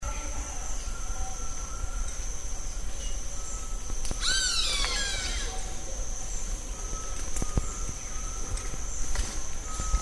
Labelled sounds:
Slender-billed Kite (Helicolestes hamatus)
- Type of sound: song
- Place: San Jose de Guaviare - Departamento del Guaviare, Colombia
- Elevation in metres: 50
- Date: 2012-06-26 05:59